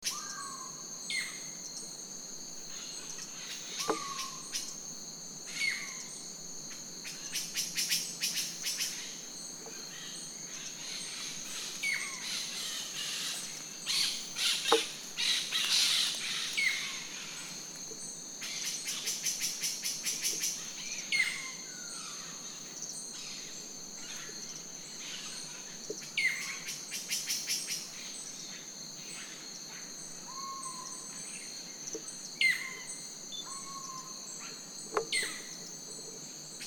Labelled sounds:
Buff-throated Woodcreeper (Xiphorhynchus guttatus)
- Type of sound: call
- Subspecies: guttatus
- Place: RPPN Estação Veracel, Porto Seguro, Bahia, Brazil
- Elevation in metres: 90
- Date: 2015-04-13 07:00
- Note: FCF01433 - Fonoteca Casa da Floresta